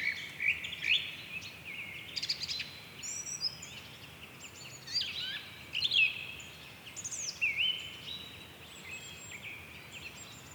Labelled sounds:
Song Thrush (Turdus philomelos)
- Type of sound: song